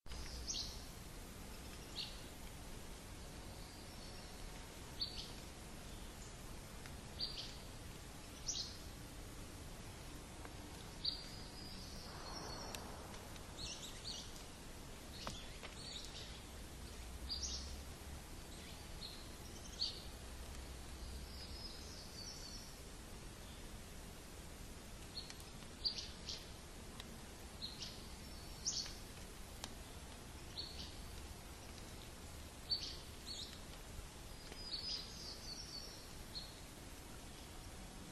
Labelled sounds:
Hammond's Flycatcher (Empidonax hammondii)
- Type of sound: call
- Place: Holt Creek, Vancouver Island, British Columbia, Canada
- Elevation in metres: 150
- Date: 2011-05-27 07:30
- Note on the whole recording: Various vocalizations given during chases and close interactions between three birds, in breeding habitat (Douglas-fir canopy). Part 1 of single recording split into thirds